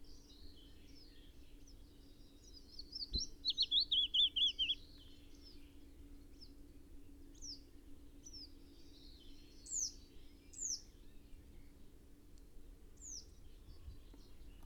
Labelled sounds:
Willow Warbler (Phylloscopus trochilus)
- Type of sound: song
- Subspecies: trochilus
- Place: Ryedale District, (near Helperthorpe), North Yorkshire, England, United Kingdom
- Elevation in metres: 80
- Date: 2019-05-06 06:30